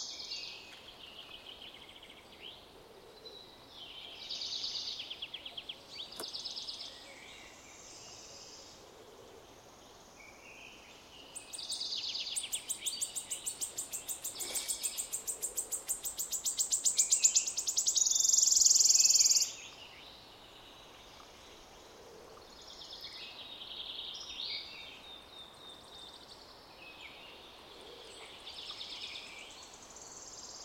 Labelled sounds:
Wood Warbler (Phylloscopus sibilatrix)
- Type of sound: song